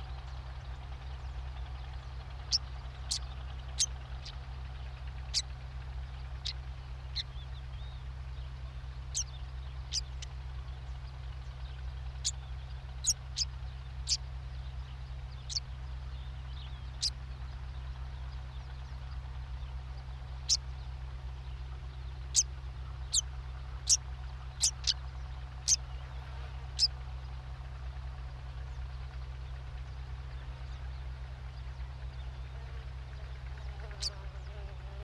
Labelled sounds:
Zitting Cisticola (Cisticola juncidis)